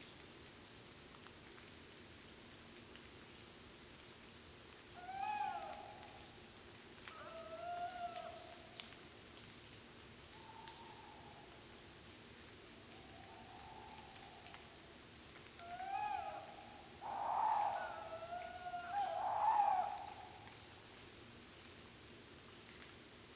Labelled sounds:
Tawny Owl (Strix aluco)